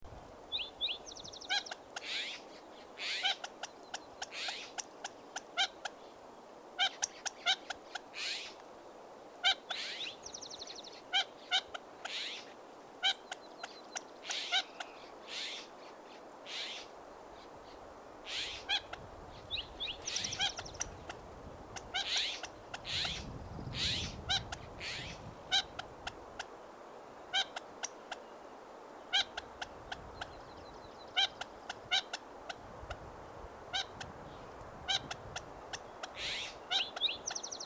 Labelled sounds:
Gambel's Quail (Callipepla gambelii)
- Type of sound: call
- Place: Prescott National Forest (near Prescott), Yavapai, Arizona, United States
- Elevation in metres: 1700
- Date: 2014-03-10 14:30
- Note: Calling from scrub oak chaparral